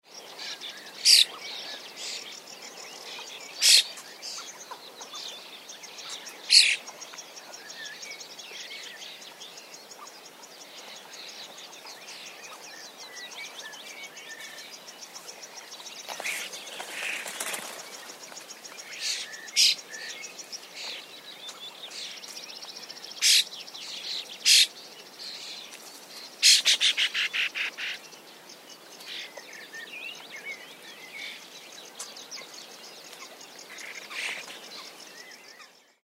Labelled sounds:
Common Starling (Sturnus vulgaris)
- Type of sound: call
- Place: Rode Pad k2, Meijendel, Wassenaar, ZH, Netherlands
- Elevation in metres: 4
- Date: 2011-05-30 05:40